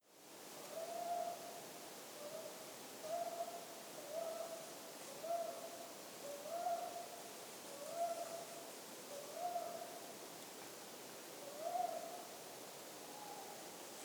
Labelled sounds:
Tawny Owl (Strix aluco)
- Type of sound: song
- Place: Sainte-Colombe-sur-Guette, Aude, Occitanie, France
- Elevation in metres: 1400
- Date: 2021-02-28 02:25
- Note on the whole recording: High-pass filtered (250Hz, 6dB). d100 + em272 clippy stereo